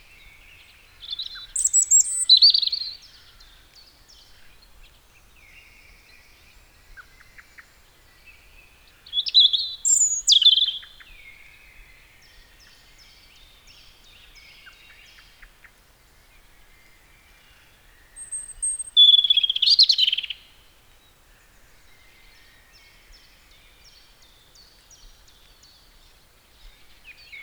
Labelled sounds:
European Robin (Erithacus rubecula)
- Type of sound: song